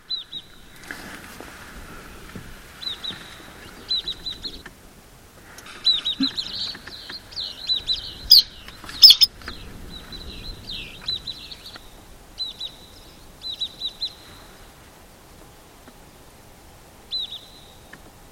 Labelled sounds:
Cape Rockjumper (Chaetops frenatus)
- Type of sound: call, song
- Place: South Cape DC, South Cape DC, Western Cape, South Africa
- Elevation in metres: 1100
- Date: 2021-05-28 15:00